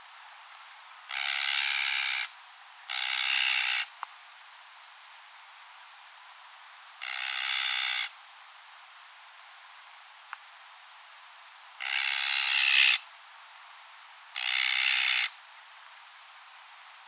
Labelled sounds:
Iberian Magpie (Cyanopica cooki)
- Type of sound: call
- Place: Monfragüe (near Torrejón el Rubio), Cáceres, Extremadura, Spain
- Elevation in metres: 340
- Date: 2015-04-28 11:30